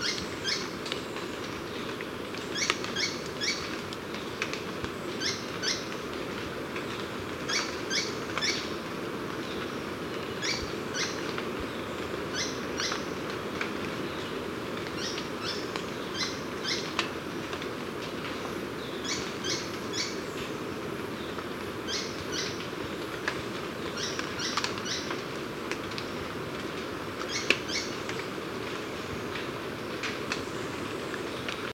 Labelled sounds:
Buff-throated Tody-Tyrant (Hemitriccus rufigularis)
- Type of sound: call